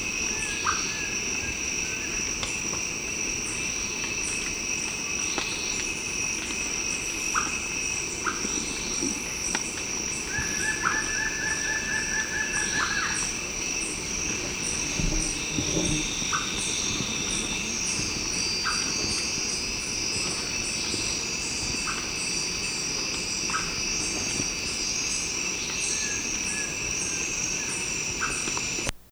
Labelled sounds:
Rusty-belted Tapaculo (Liosceles thoracicus)